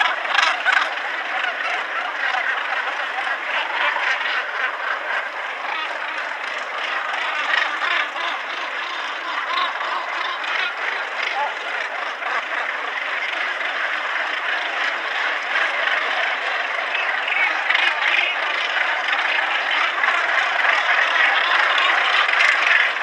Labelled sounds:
Northern Gannet (Morus bassanus)
- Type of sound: call